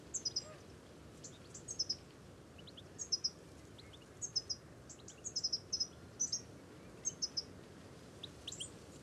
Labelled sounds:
European Goldfinch (Carduelis carduelis)
- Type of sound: call
- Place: Arrondissement de Rochefort (near Moëze), Charente-Maritime, Nouvelle-Aquitaine, France
- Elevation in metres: 0
- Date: 2020-10-24